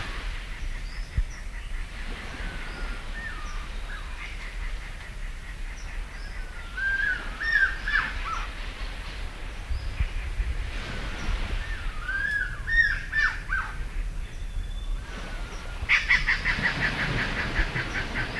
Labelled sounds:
Stork-billed Kingfisher (Pelargopsis capensis)
- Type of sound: call